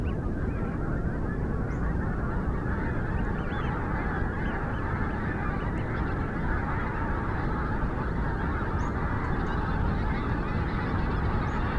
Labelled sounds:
Pink-footed Goose (Anser brachyrhynchus)
- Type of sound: call, flight call
- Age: adult
- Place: Budle Bay, Northumberland, England, United Kingdom
- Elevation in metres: 0
- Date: 2019-11-06 08:30
- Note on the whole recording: Pink-footed geese call ... not filtered ... SASS ... background noise ... roaring sea ... taken from extended recording ... birds leaving roost